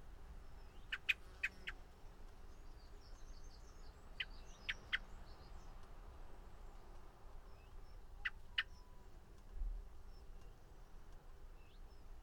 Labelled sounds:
Common Blackbird (Turdus merula)
- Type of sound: call